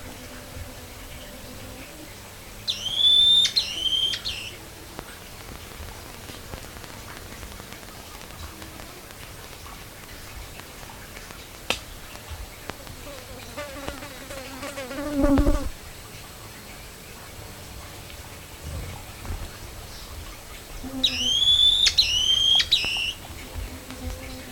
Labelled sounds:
Fuscous Flycatcher (Cnemotriccus fuscatus)